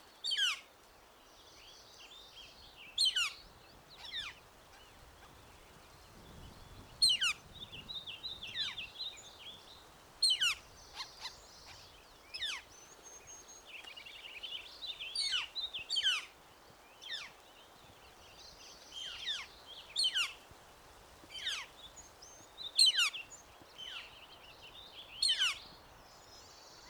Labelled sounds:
Northern Flicker (Colaptes auratus)
- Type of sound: call